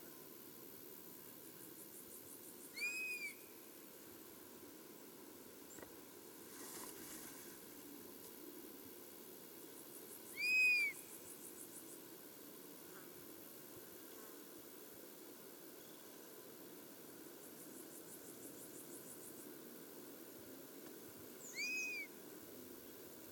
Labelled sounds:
European Honey Buzzard (Pernis apivorus)
- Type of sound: call